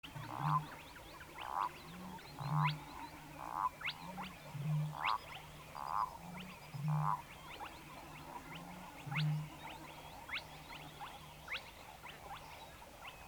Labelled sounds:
Eurasian Bittern (Botaurus stellaris)
- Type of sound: song
- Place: Petropavlovo, Kilemarskiy Rayon, Respublika Mariy El, Russian Federation
- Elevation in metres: 80
- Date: 2019-05-04 16:30